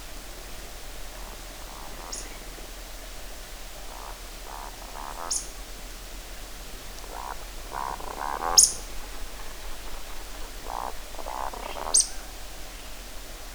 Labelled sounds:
Eurasian Woodcock (Scolopax rusticola)